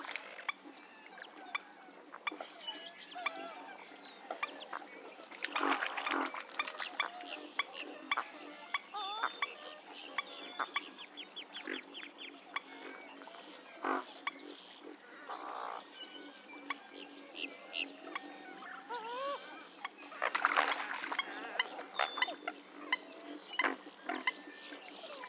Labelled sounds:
Purple Gallinule (Porphyrio martinica)